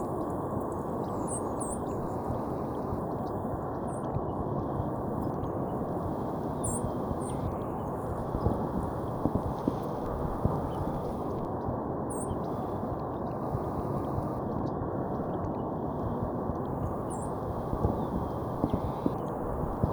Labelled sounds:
Sooty Fox Sparrow (Passerella unalaschcensis)